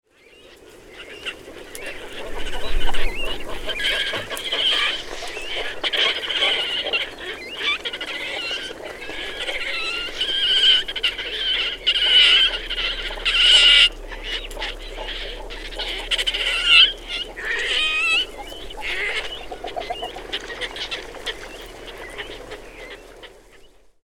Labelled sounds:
Red-necked Grebe (Podiceps grisegena)
- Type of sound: Duet song
- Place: Skarvesøen, Nordstrand, Skagen, Frederikshavn Municipality, North Denmark Region, Denmark
- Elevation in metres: 0
- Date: 2016-04-25 12:00